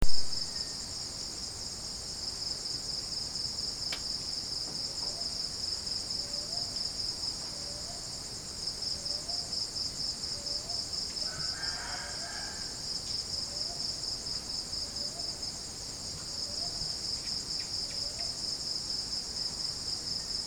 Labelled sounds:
Brown Hawk-Owl (Ninox scutulata)
- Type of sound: call
- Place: Putao Township (near Nyasalak Khar), Putao, Kachin, Myanmar
- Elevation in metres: 400
- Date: 2011-03-17 20:00